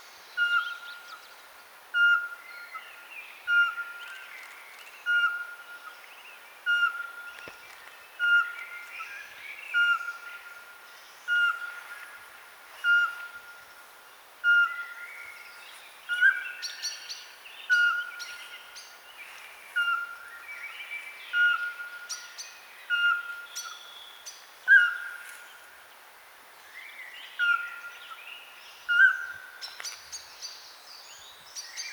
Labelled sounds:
Eurasian Pygmy Owl (Glaucidium passerinum)
- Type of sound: song